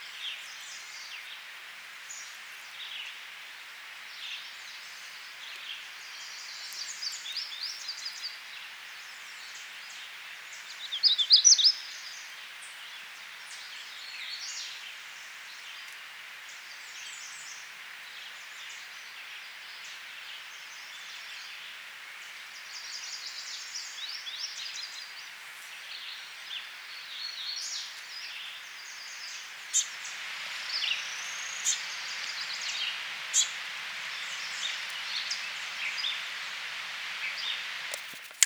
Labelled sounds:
Magnolia Warbler (Setophaga magnolia)